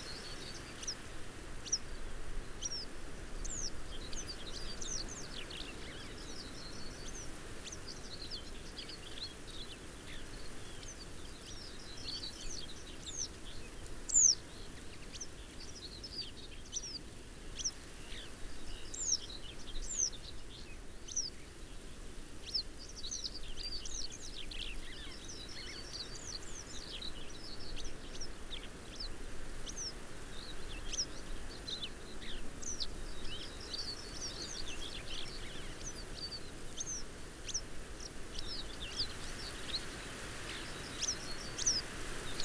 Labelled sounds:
Western Yellow Wagtail (Motacilla flava)